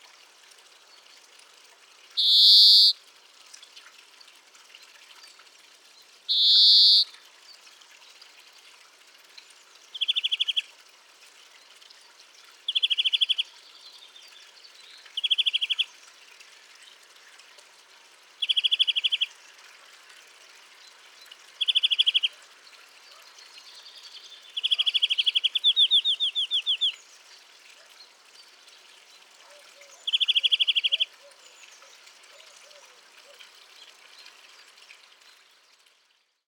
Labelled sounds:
European Greenfinch (Chloris chloris)
- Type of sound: song